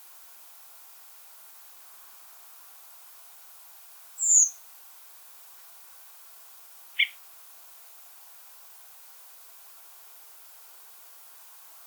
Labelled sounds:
Redwing (Turdus iliacus)
- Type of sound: call, flight call, nocturnal flight call
- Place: Arnhem, Arnhem, Gelderland, Netherlands
- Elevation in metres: 10
- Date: 2019-10-29 03:36